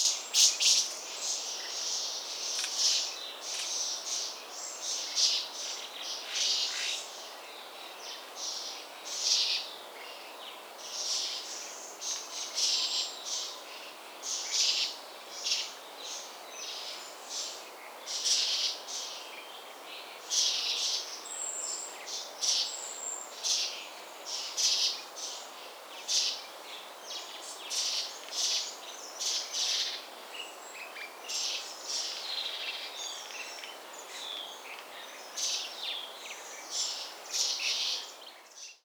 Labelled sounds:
Yunnan Fulvetta (Alcippe fratercula)
- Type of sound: call
- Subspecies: yunnanensis
- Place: Gaoligongshan National Nature Reserve, China
- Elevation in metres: 1800
- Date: 2019-12-28 08:30